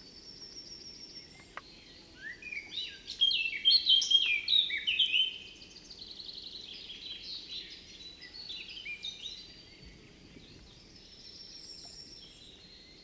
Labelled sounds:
Eurasian Blackcap (Sylvia atricapilla)